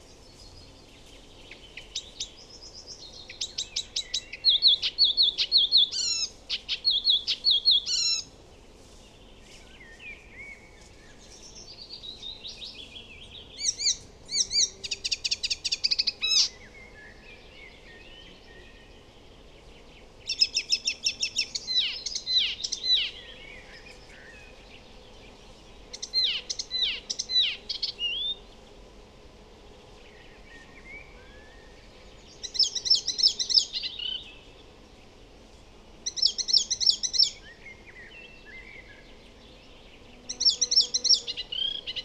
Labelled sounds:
Icterine Warbler (Hippolais icterina)
- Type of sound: song